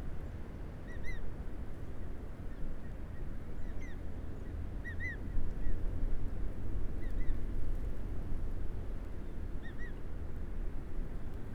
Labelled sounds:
Common Redshank (Tringa totanus)
- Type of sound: call